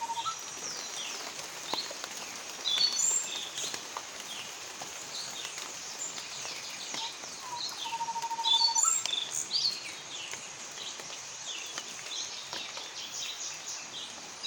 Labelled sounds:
Orange-billed Nightingale-Thrush (Catharus aurantiirostris)
- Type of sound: song